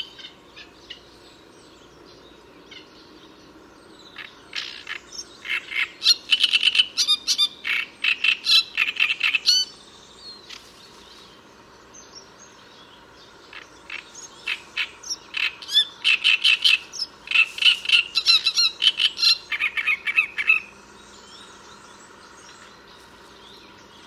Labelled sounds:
Great Reed Warbler (Acrocephalus arundinaceus)
- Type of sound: song